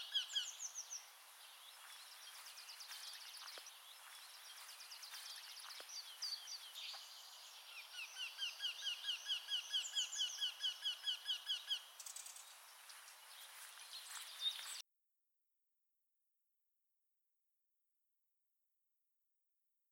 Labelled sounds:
Eurasian Wryneck (Jynx torquilla)
- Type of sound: song